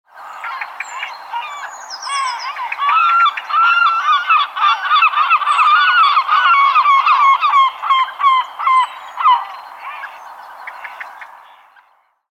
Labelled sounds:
European Herring Gull (Larus argentatus)
- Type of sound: alarm call, call, domination
- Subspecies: argentatus
- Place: Middle Vistula, Łomianki, Warsaw, Poland
- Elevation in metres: 80
- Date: 2021-02-20 22:00